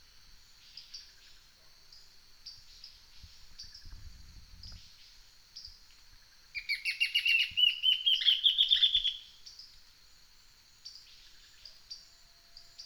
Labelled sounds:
Dusky Antbird (Cercomacroides tyrannina)
- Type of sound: song